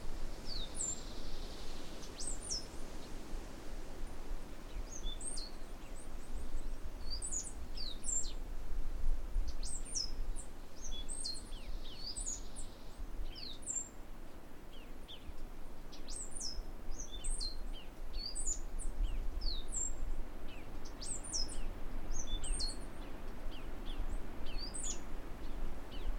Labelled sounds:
Grey-browed Brushfinch (Arremon assimilis)